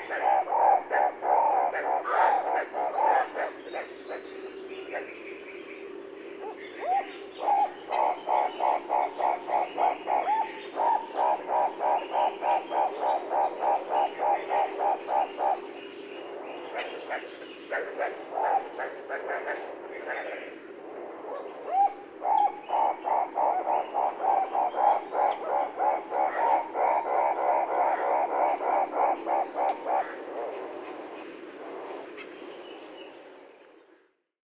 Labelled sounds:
Guinea Turaco (Tauraco persa)